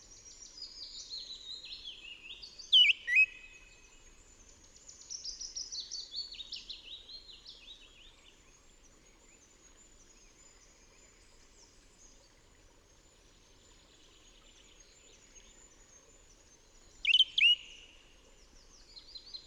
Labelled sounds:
Mistle Thrush (Turdus viscivorus)
- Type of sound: song